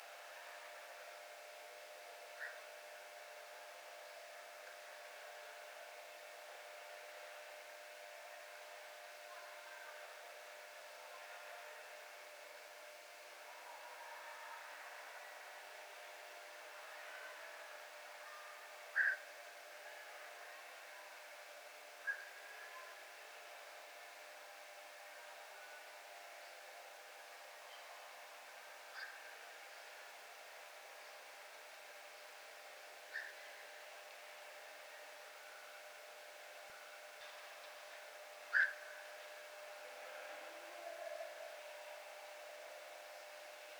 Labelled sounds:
Black-crowned Night Heron (Nycticorax nycticorax)
- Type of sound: flight call, nocturnal flight call
- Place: Aljarafe (near Sanlúcar la Mayor), Sevilla, Andalucía, Spain
- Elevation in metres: 140
- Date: 2023-05-31 00:10